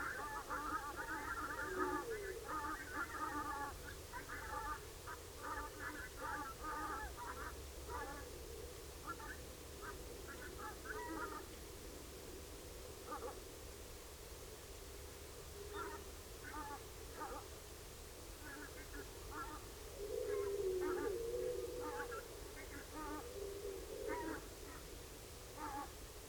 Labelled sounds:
Pink-footed Goose (Anser brachyrhynchus)
- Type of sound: nocturnal flight call